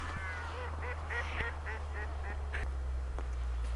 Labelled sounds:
Mallard (Anas platyrhynchos)
- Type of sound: call, flight call
- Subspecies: platyrhynchos
- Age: adult
- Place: Gmina Porąbka (near Porąbka), Bielsko County, Silesian Voivodeship, Poland
- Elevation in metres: 300
- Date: 2021-12-12 11:00
- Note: wintering on a reservoir